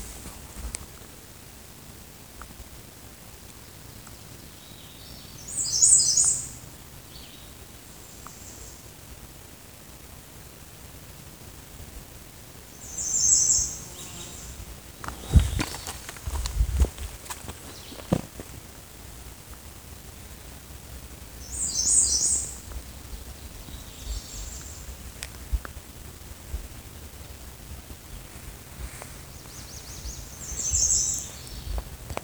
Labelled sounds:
American Redstart (Setophaga ruticilla)
- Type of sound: song